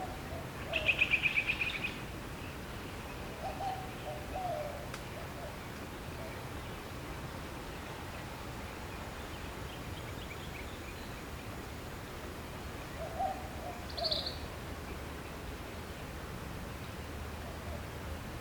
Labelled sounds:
White-winged Dove (Zenaida asiatica)
- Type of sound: song